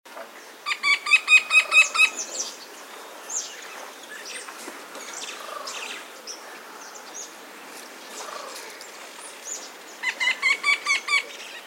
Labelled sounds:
Red-throated Wryneck (Jynx ruficollis)
- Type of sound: song
- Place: East Shewa, Oromia, Ethiopia
- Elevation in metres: 1600
- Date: 2015-01-12 08:35